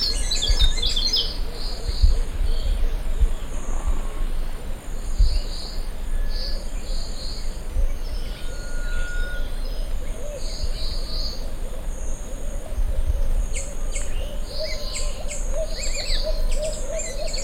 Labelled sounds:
Palau Fantail (Rhipidura lepida)
- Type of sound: song